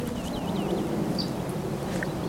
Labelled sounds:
Eastern Bonelli's Warbler (Phylloscopus orientalis)
- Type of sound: call
- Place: Heemskerk, Heemskerk, Noord-Holland, Netherlands
- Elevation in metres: 10
- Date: 2018-05-14 17:00